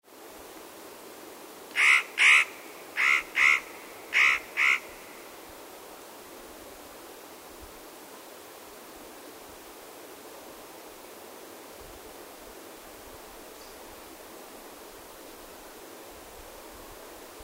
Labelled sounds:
Spotted Nutcracker (Nucifraga caryocatactes)
- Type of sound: song
- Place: Smolnik, Bieszczady Mountains, Poland
- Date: 2010-01-01 15:00
- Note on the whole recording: song or winter subsong